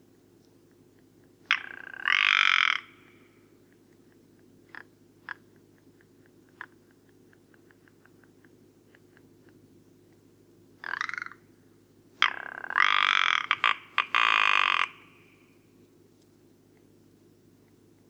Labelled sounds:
Rock Ptarmigan (Lagopus muta)